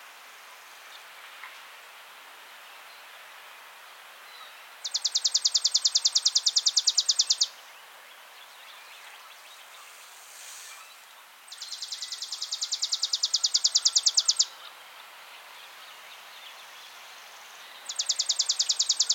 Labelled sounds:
Chipping Sparrow (Spizella passerina)
- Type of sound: song